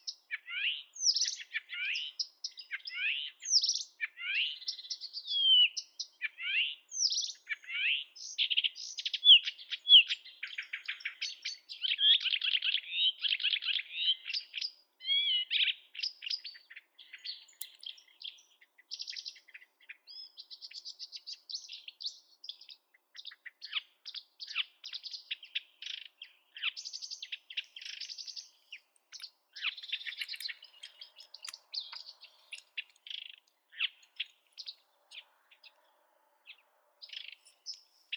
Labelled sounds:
Blyth's Reed Warbler (Acrocephalus dumetorum)
- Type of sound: song